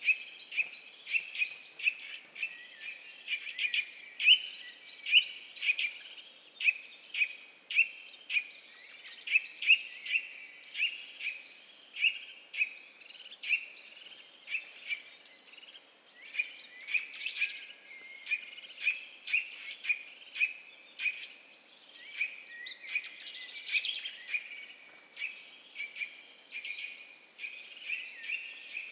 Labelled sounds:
Eurasian Nuthatch (Sitta europaea)
- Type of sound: call